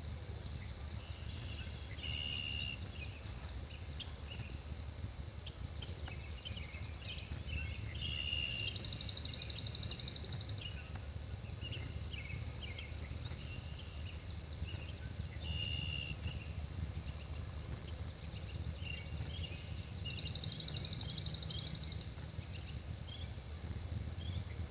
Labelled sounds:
Swamp Sparrow (Melospiza georgiana)
- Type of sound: song